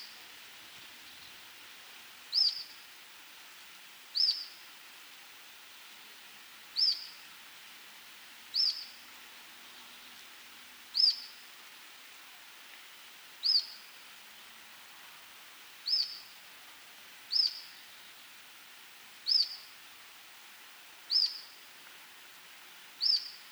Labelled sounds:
Rough-legged Tyrannulet (Phyllomyias burmeisteri)
- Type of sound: call